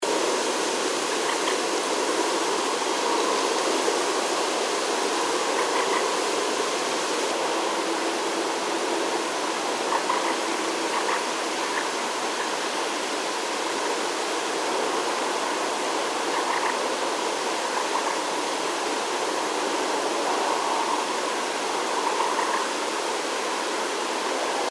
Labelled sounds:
Common Moorhen (Gallinula chloropus)
- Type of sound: nocturnal flight call
- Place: Great Britain (near Hexham), Northumberland, England, United Kingdom
- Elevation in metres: 150
- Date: 2022-03-14 04:30
- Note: Nocmig from garden. Telinga parabola and stereo mk3. 500 Hz hpf. Norm -6db. Did think it sounded a bit like Common Quail Wet-my-lips call - but too early for them here. Thanks to James Lidster for confirming Common Moorhen